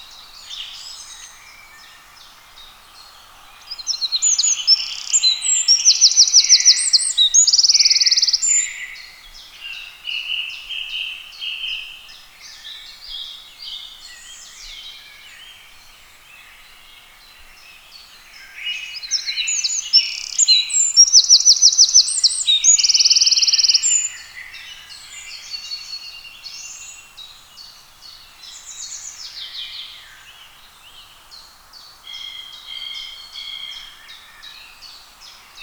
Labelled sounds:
Eurasian Wren (Troglodytes troglodytes)
- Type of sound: song